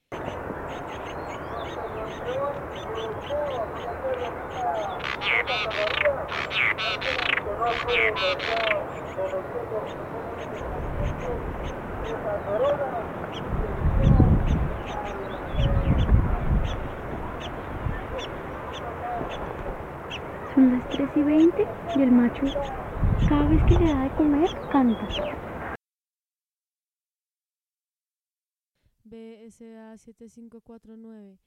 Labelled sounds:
Apolinar's Wren (Cistothorus apolinari)
- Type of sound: song
- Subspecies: apolinari
- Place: Humedal de Tibanica, Bosa, Bogotá D.C., Colombia
- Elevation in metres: 2546
- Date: 2000-06-01